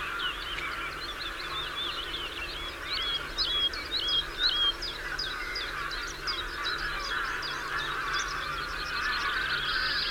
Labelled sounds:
Woodlark (Lullula arborea)
- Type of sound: song